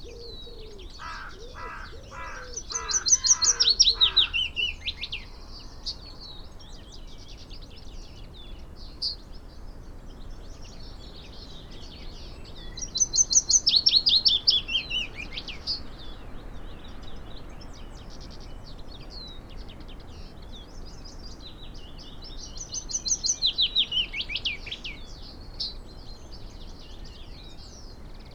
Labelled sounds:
Willow Warbler (Phylloscopus trochilus)
- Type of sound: song